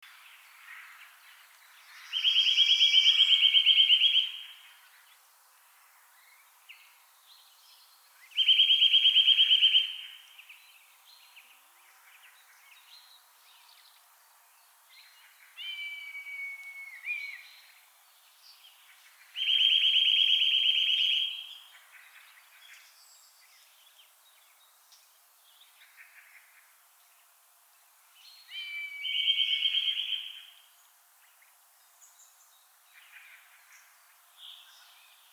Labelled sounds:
Eurasian Nuthatch (Sitta europaea)
- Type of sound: song
- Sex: male
- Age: adult
- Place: Waldrand, Feldmark Nord, Hagenheim/Hofstetten, Landsberg am Lech, Oberbayern, Bayern, Germany
- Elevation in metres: 700
- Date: 2020-04-02 10:06
- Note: very fast songtype, short cut of a long recording